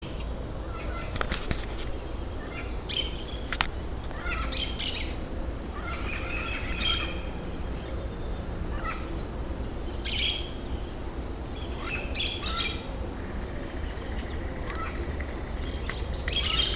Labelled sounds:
Turquoise-fronted Amazon (Amazona aestiva)
- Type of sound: song
- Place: Iporá, State of Goiás, Brazil
- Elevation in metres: 600
- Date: 2023-05-13 08:26
- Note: Royal road. Altered riparian forest on Santo Antônio Stream